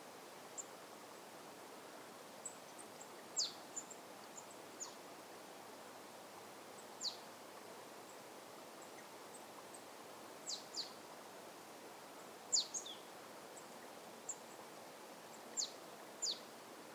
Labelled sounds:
Marsh Tit (Poecile palustris)
- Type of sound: call